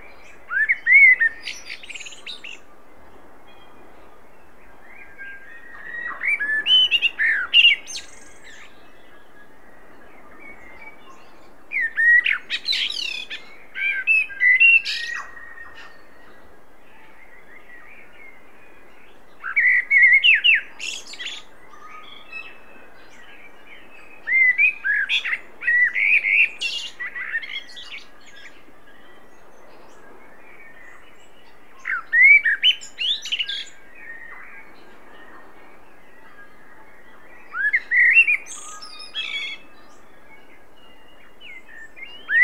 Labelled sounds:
Common Blackbird (Turdus merula)
- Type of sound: song